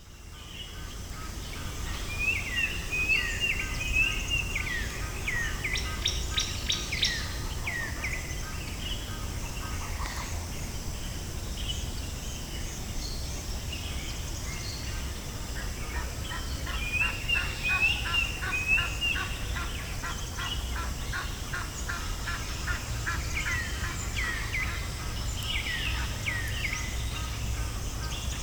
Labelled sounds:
Klaas's Cuckoo (Chrysococcyx klaas)
- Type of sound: song
- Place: Botanical Gardens Entebbe, Wakisso District, Uganda
- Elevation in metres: 1100
- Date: 2013-06-09 08:45